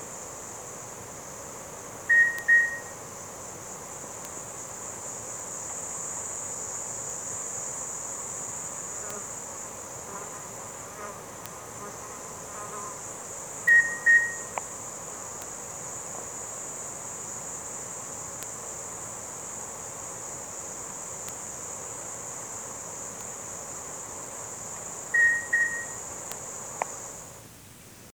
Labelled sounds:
Rufous-breasted Antthrush (Formicarius rufipectus)
- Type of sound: song